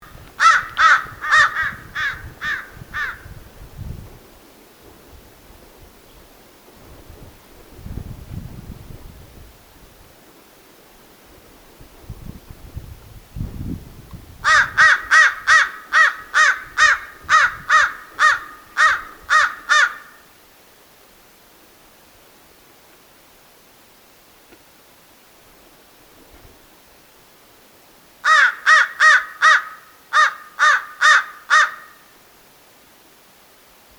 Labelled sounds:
American Crow (Corvus brachyrhynchos)
- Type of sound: call
- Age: juvenile
- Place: Desatoya Range, Churchill County, Nevada, United States
- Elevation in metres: 2000
- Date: 2017-07-04 10:00
- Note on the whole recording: Calls from a juvenile traveling with a family group and foraging in pinyon-juniper forest, about 50ft from me